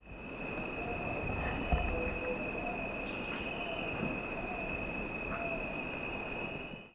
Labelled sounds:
Rufous-banded Owl (Strix albitarsis)
- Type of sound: call
- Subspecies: albitarsis
- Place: Cabañas San Isidro, Cosanga, Napo, Ecuador
- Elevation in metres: 2100
- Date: 2015-02-26 19:00
- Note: Many thanks to Dan Lane for the identification! Distant bird, recorded at night from the lodges area (roof top vantange point). Sennheiser ME66 +FEL 3.5 MX + Sony M10; low-pass filter (2000Hz, 12dB)